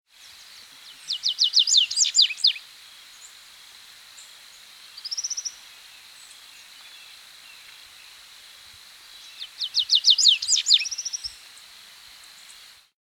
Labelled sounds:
Yellow-bellied Seedeater (Sporophila nigricollis)
- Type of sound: song
- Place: Bosque Bremen, Quindio, Colombia
- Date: 2010-01-03 08:30